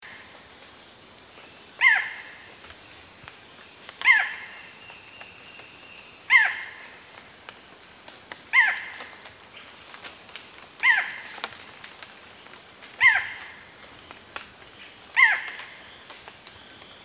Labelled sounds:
Barred Forest Falcon (Micrastur ruficollis)
- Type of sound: call
- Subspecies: concentricus
- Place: Saül, French Guiana
- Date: 2010-01-29 9:00